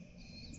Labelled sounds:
Killdeer (Charadrius vociferus)
- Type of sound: aberrant
- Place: Point Township (near Mount Vernon), Posey County, Indiana, United States
- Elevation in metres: 110
- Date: 2021-10-04 19:30